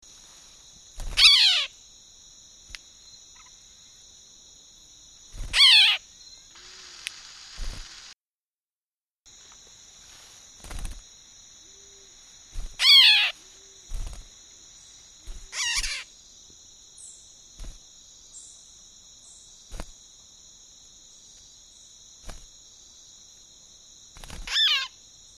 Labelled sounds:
Immaculate Antbird (Myrmeciza immaculata)
- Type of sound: Scolds
- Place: Santa Cecilia, Serrania de San Lucas, Colombia
- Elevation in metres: 1550
- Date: 2010-01-07 17:00